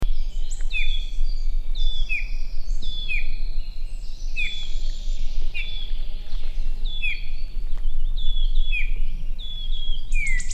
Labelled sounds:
Eurasian Bullfinch (Pyrrhula pyrrhula)
- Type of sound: call
- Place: Chlebowo, Wielkopolskie Voivodeship, Poland
- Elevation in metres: 70
- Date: 2013-05-11 08:00
- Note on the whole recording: Bird was sitting high in a spruce tree in a temperate coniferous forest